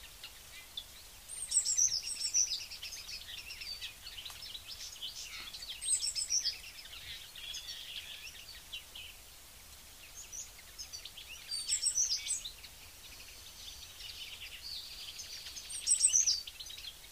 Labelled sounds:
Common Linnet (Linaria cannabina)